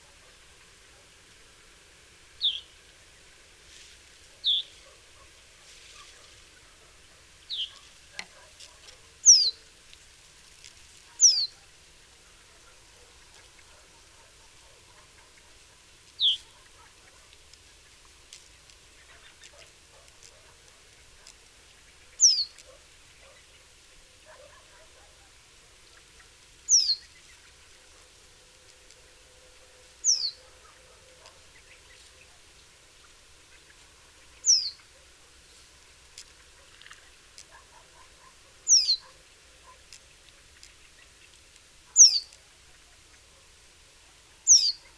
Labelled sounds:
Common Reed Bunting (Emberiza schoeniclus)
- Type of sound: call roost